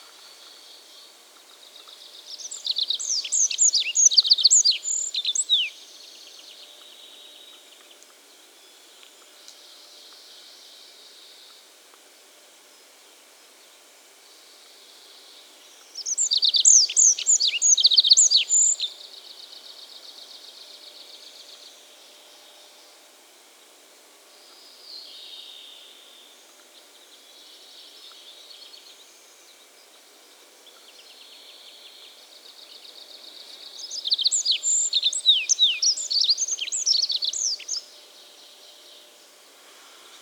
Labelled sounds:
Olive-backed Pipit (Anthus hodgsoni)
- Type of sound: song
- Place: Kabansk, Kabansky District, Buryatiya Republits, Russian Federation
- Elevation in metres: 460
- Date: 2019-06-21 05:00